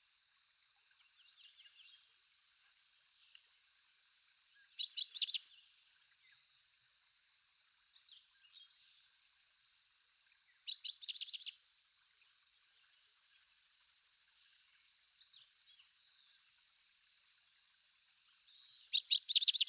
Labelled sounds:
Oaxaca Sparrow (Aimophila notosticta)
- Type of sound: song